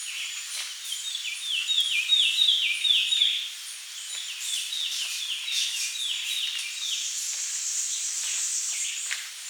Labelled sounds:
Jamaican Oriole (Icterus leucopteryx)
- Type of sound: song
- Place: Ecclesdown Road, Portland Parish, Jamaica
- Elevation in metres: 140
- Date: 2018-07-13 08:20